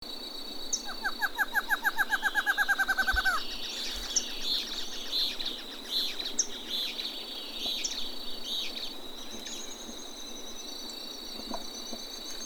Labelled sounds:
Barred Antshrike (Thamnophilus doliatus)
- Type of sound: song
- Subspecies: capistratus
- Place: Itagimirim, Bahia, Brazil
- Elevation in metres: 320
- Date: 2014-08-23 07:00